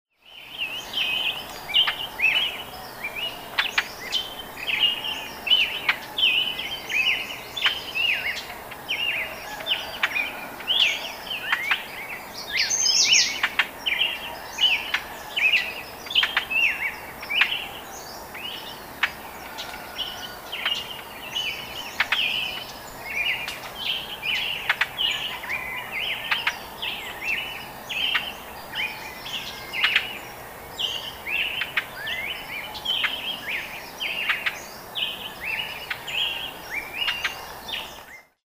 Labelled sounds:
Yellow-breasted Chat (Icteria virens)
- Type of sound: call
- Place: Bird and Butterfly Garden, Tijuana River Valley Regional Park, San Diego Co, California, United States
- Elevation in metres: 10
- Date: 2019-07-09 05:25